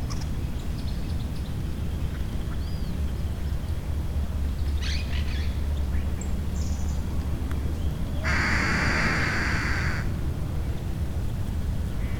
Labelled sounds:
Harris's Hawk (Parabuteo unicinctus)
- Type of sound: call